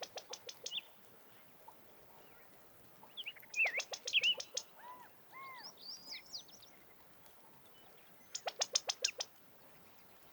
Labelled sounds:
California Quail (Callipepla californica)